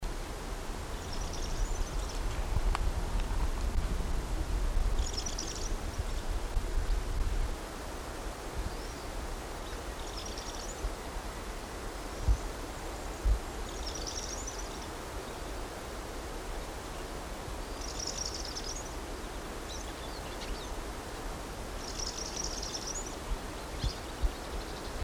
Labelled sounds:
Black Flowerpiercer (Diglossa humeralis)
- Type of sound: song
- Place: Finca La Selva (Quebrada San Jose), sobre Toche, Cajamarca, Tolima, Colombia
- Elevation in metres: 2742
- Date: 1998-08-19 09:57